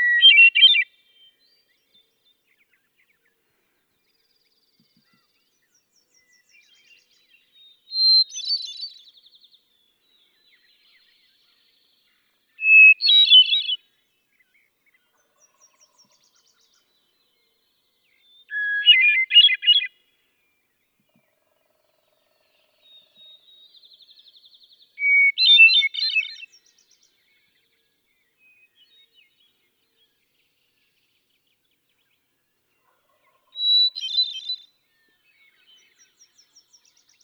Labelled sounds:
Hermit Thrush (Catharus guttatus)
- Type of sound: song